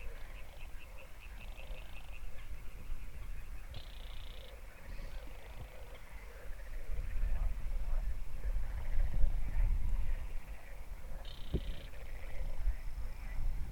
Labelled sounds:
Baillon's Crake (Zapornia pusilla)
- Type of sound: song